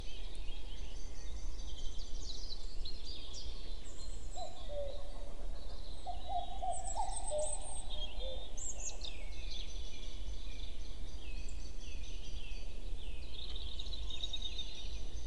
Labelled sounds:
Common Cuckoo (Cuculus canorus)
- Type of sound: song
- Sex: male
- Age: adult
- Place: Bishops Wood, near Chipnall, Shropshire/Staffordshire, England, United Kingdom
- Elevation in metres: 140
- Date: 2021-05-12 21:00